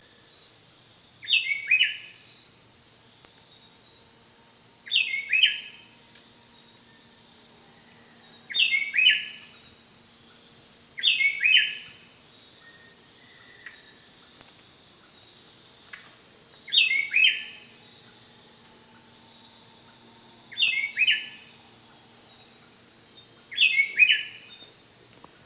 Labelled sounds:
Grey-breasted Wood Wren (Henicorhina leucophrys)
- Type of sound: song
- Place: Palmichal area, Carabobo, Venezuela
- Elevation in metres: 600
- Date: 2000-08-13 09:00
- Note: ID certainty 100%. (Archiv. tape 116 side A track 35 seq. A)